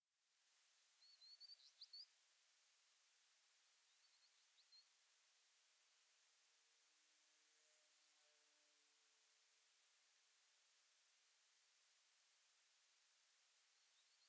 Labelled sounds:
Smith's Longspur (Calcarius pictus)
- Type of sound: song
- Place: Unorganized Yukon, Yukon, Yukon, Canada
- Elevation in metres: 440
- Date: 2019-05-26 07:45